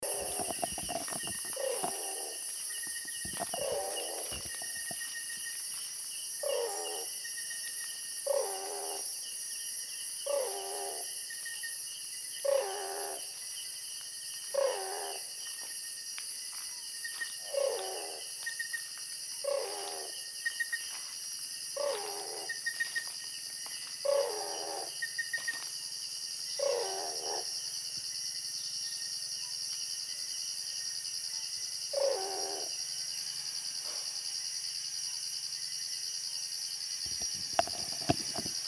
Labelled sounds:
Great Blue Turaco (Corythaeola cristata)
- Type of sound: call
- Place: Primate Lodge, Kibale Forest National Park, Uganda
- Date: 2010-06-22 19:00
- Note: after sunset